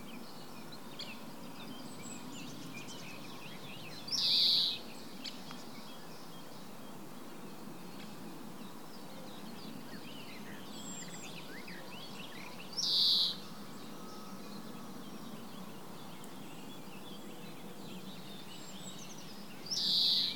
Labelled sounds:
European Greenfinch (Chloris chloris)
- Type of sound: song